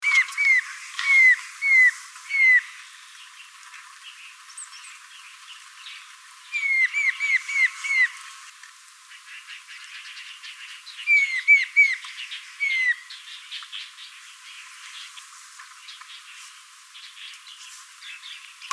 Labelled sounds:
Plain Laughingthrush (Pterorhinus davidi)
- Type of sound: song
- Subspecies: davidi
- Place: Shaanzhou Senic Area, Sanmenxia Shi, Henan Sheng, China
- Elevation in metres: 340
- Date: 2012-01-25 10:30